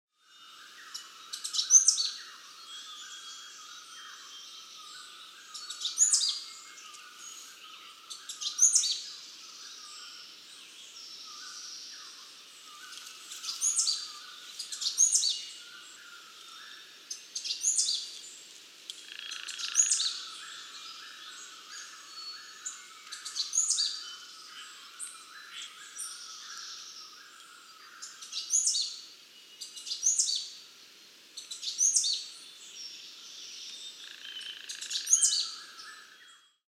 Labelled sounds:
Common Bush Tanager (Chlorospingus flavopectus)
- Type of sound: call
- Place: Finca Lerida, Panama
- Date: 2015-03-04 07:00